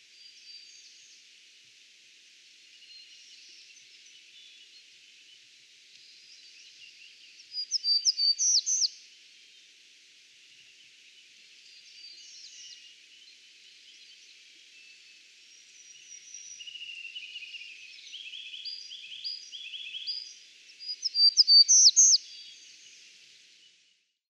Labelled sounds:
Townsend's Warbler (Setophaga townsendi)
- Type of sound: song